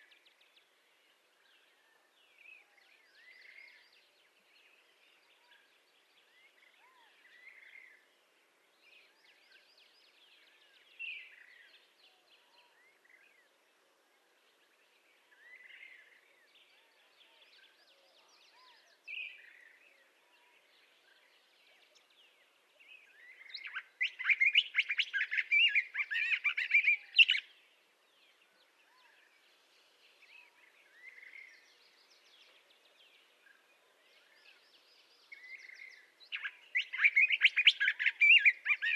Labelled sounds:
Curve-billed Thrasher (Toxostoma curvirostre)
- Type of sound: song